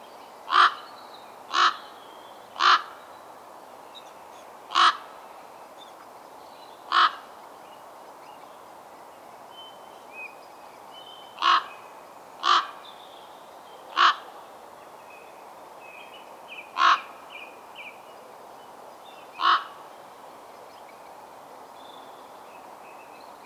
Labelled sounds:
Northern Raven (Corvus corax)